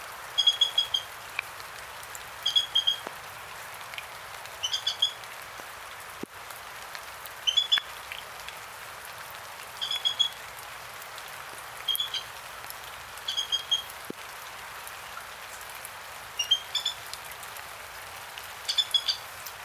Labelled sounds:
Virginia Rail (Rallus limicola)
- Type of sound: call